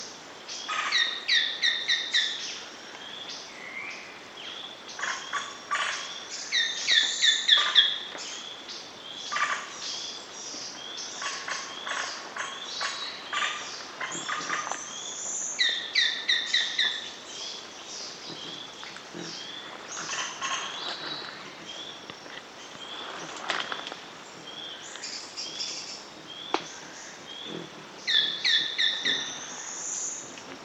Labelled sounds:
Western Woodhaunter (Automolus virgatus)
- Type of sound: song
- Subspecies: assimilis
- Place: Bilsa, Mache-Chindul Hills, Ecuador
- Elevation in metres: 600
- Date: 2010-12-12 8:45